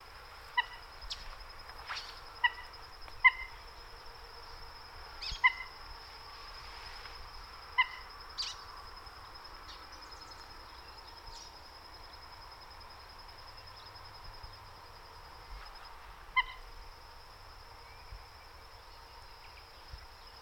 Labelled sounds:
Great Grebe (Podiceps major)
- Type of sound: call
- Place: Puerto Viejo Wetlands, Lima., Peru
- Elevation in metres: 0
- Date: 2012-12-31 08:00